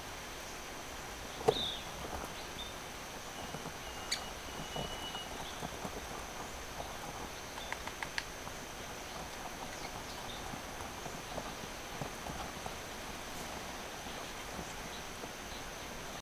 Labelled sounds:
Grey-capped Pygmy Woodpecker (Yungipicus canicapillus)
- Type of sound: male trills